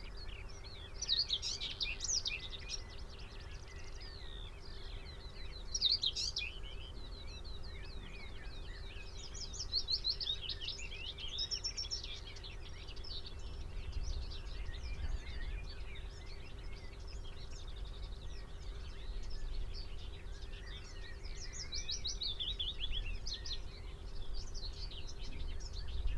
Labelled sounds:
Willow Warbler (Phylloscopus trochilus)
- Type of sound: song